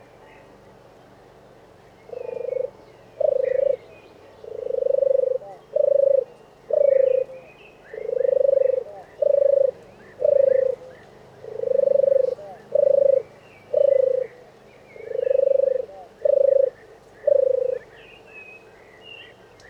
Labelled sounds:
European Turtle Dove (Streptopelia turtur)
- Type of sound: song
- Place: Rogliano, Haute-Corse, Corse, France
- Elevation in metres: 0
- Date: 2023-05-03 09:00